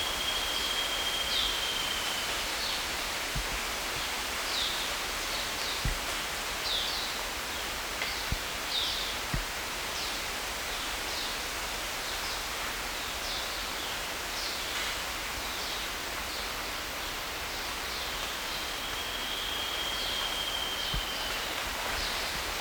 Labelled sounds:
Little Bronze Cuckoo (Chrysococcyx minutillus)
- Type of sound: song